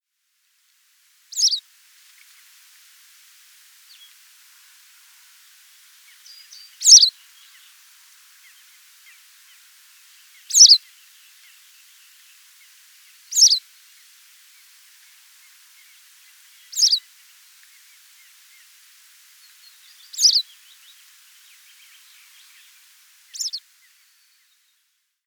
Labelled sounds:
White Wagtail (Motacilla alba)
- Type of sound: call
- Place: Järpen, Åre Municipality, Jämtlands län, Sweden
- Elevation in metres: 320
- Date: 2015-05-17 13:00